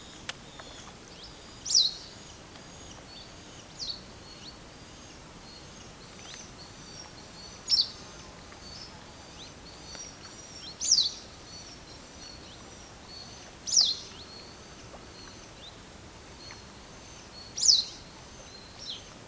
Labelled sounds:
White Wagtail (Motacilla alba)